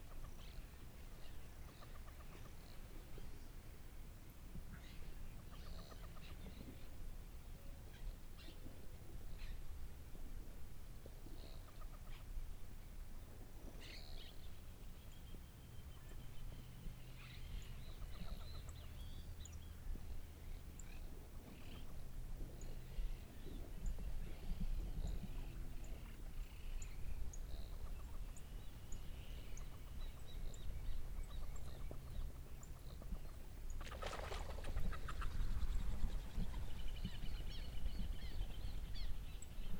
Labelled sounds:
Silver Teal (Spatula versicolor)
- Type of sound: call